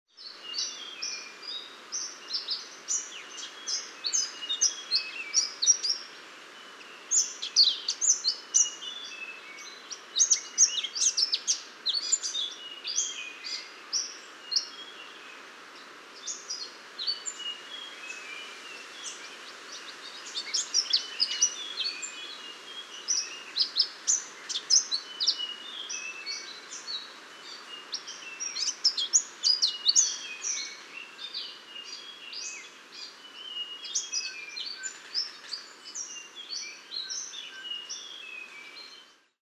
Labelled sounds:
White-tailed Crested Flycatcher (Elminia albonotata)